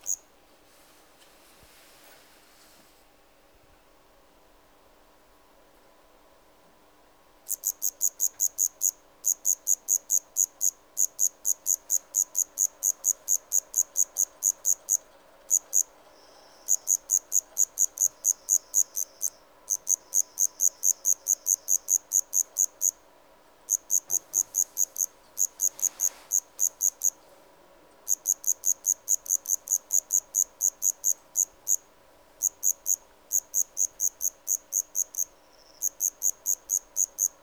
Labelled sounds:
Eumodicogryllus theryi
- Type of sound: calling song